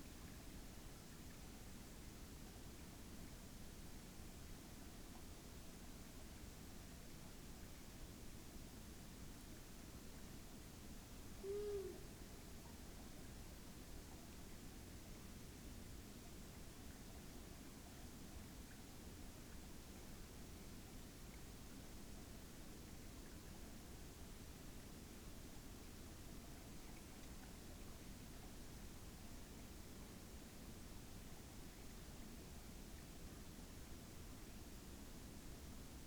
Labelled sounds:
Long-eared Owl (Asio otus)